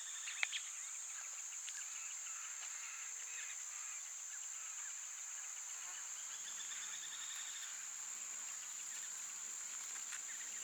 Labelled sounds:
Cinereous-breasted Spinetail (Synallaxis hypospodia)